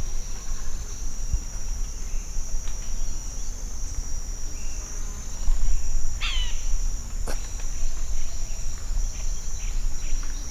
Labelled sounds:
Dusky-chested Flycatcher (Myiozetetes luteiventris)